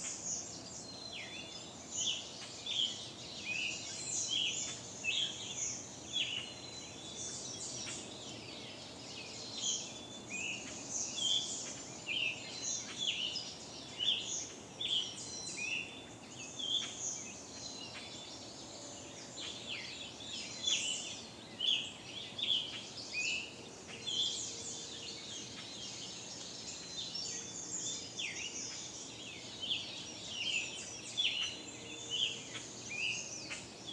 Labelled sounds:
Scarlet Tanager (Piranga olivacea)